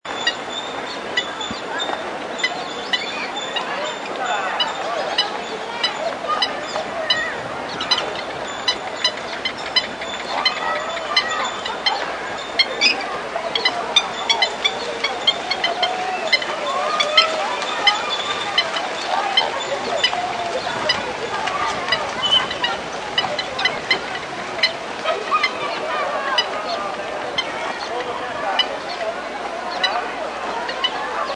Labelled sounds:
Amerikapurpurhøne (Porphyrio martinicus)
- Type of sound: call
- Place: Parque Dois Irmãos, Recife, Pernambuco, Brazil
- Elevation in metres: 60
- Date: 2006-10-28 10:40